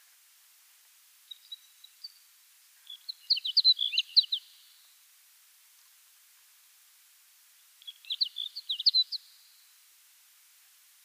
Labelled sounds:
Bell's Sparrow (Artemisiospiza belli)